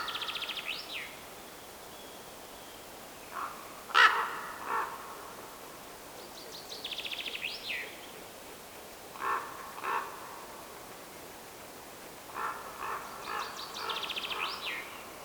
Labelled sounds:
Northern Raven (Corvus corax)